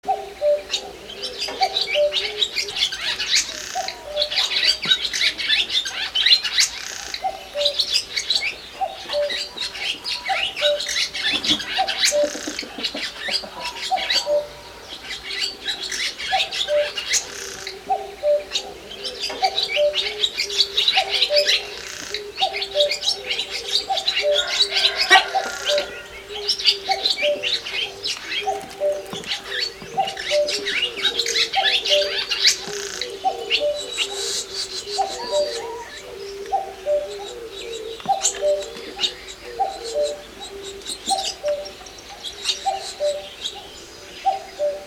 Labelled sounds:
Barn Swallow (Hirundo rustica)
- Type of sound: song
- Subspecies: gutturalis
- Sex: male
- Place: Spasskiy rayon, Primorskiy kray, Russian Federation
- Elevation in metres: 80
- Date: 2015-05-23 06:30